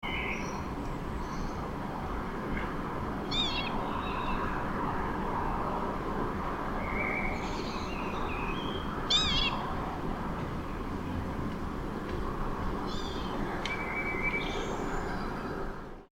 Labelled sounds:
Northern Lapwing (Vanellus vanellus)
- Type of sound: nocturnal flight call
- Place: Pihlajamäki, Helsinki, Uusimaa, Finland
- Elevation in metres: 40
- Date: 2021-06-26 23:56